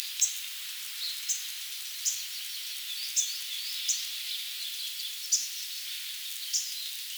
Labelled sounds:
Wilson's Warbler (Cardellina pusilla)
- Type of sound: call
- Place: Bosque de San Luis, Xochimilco, Ciudad de México, Mexico
- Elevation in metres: 2300
- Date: 2019-10-01 08:30